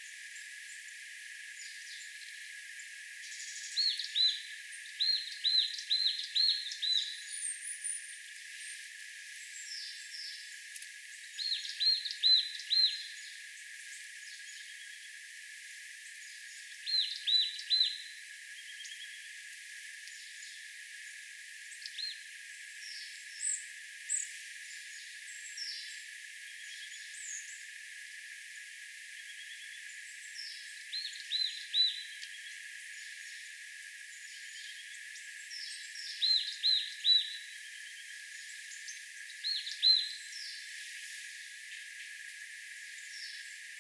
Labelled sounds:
Marsh Tit (Poecile palustris)
- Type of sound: song